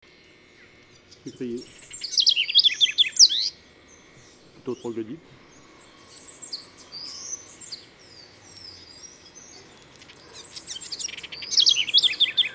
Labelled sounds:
House Wren (Troglodytes aedon)
- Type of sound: song
- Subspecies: musculus
- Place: Limon, Maracay, Aragua, Venezuela
- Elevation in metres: 480
- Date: 2009-02-14 06:30